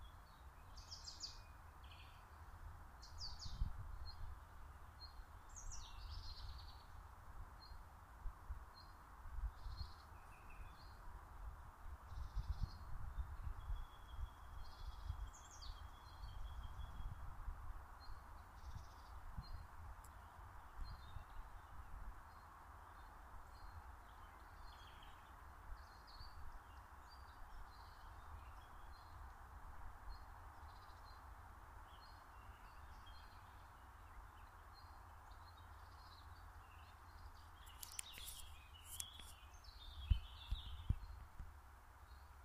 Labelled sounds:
Marsh Tit (Poecile palustris)
- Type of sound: call